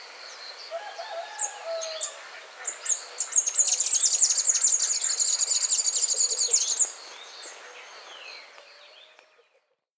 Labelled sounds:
Scrub Tanager (Stilpnia vitriolina)
- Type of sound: song
- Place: Mana Dulce, Cundinamarca, Colombia
- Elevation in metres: 380
- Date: 2020-03-26 09:00